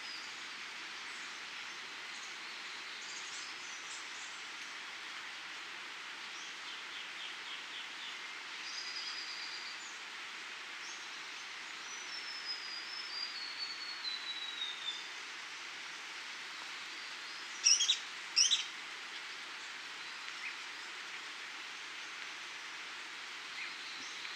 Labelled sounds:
Serra do Mar Tyrannulet (Phylloscartes difficilis)
- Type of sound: song